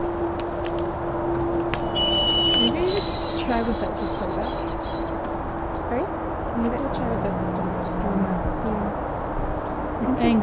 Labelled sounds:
White-throated Sparrow (Zonotrichia albicollis)
- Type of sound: song